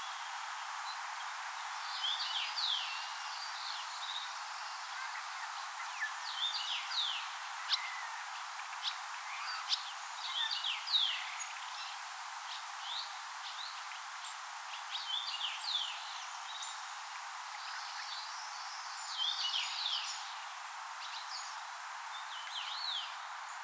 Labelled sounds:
Common Rosefinch (Carpodacus erythrinus)
- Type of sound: song